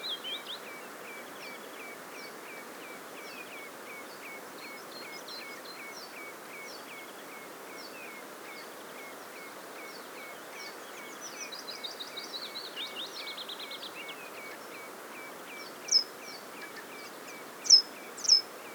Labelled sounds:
Bluethroat (Luscinia svecica)
- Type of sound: song